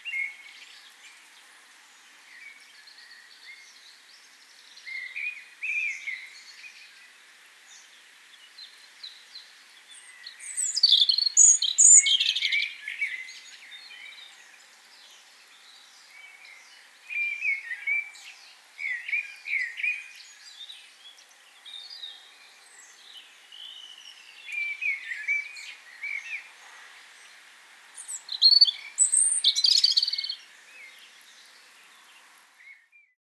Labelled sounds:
European Robin (Erithacus rubecula)
- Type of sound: song